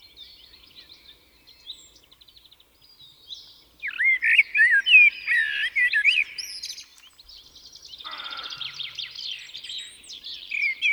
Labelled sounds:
Common Blackbird (Turdus merula)
- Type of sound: song